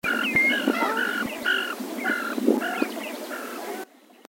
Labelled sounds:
Ferruginous Duck (Aythya nyroca)
- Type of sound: flight call
- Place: Sichuan; Flower Lake on the edge of the Tibetan Plateau, nr Ruo Er Gai, China
- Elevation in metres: 3400
- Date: 2012-05-29 10:30
- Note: Pair calling as they flew off - missed the first few notes